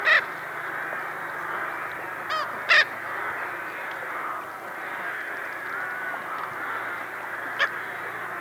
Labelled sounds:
Slender-billed Gull (Chroicocephalus genei)
- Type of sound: call
- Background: Rook (Corvus frugilegus)
- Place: Takhirkol, Kazakhstan
- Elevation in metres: 210
- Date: 2011-04-13 13:41